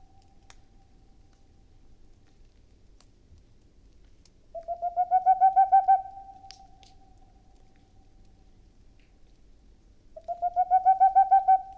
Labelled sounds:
Boreal Owl (Aegolius funereus)
- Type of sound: song